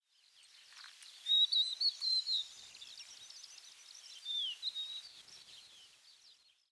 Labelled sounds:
Crested Lark (Galerida cristata)
- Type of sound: flight call
- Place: Gmina Jutrosin (near Rogożewo), rawicki, wielkopolskie, Poland
- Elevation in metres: 100
- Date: 2019-06-16 08:47
- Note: Countryside, high pass filter 2500 Hz 12 dB, ZOOM H1n